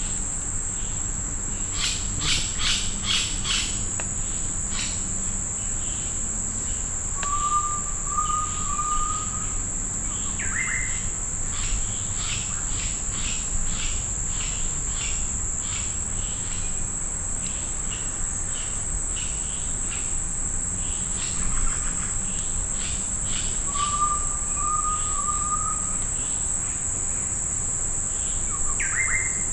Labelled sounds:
Rufous-headed Woodpecker (Celeus spectabilis)
- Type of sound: song